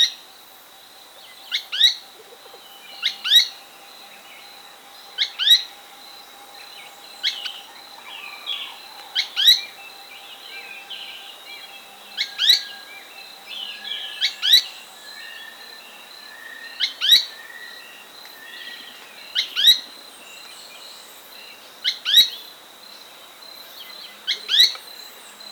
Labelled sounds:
Azara's Spinetail (Synallaxis azarae)
- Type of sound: song